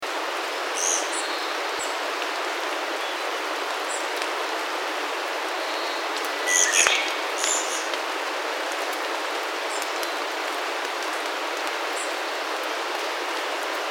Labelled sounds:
Japanese Pygmy Woodpecker (Yungipicus kizuki)
- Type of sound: song
- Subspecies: seebohmi
- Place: Asahidake Ski LIft, bottom, Hokkaido Prefecture, Japan
- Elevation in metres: 1100
- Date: 2013-06-21 16:27